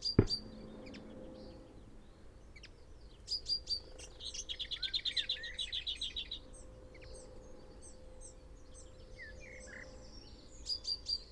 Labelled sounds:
Lesser Whitethroat (Curruca curruca)
- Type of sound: song